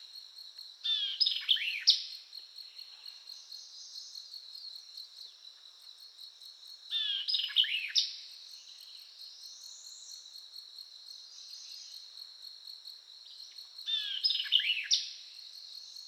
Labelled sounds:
White-eyed Vireo (Vireo griseus)
- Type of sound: vesper song